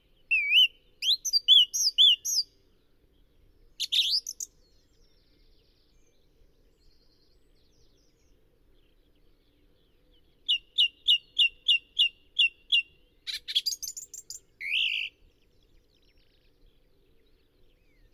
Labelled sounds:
Song Thrush (Turdus philomelos)
- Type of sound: song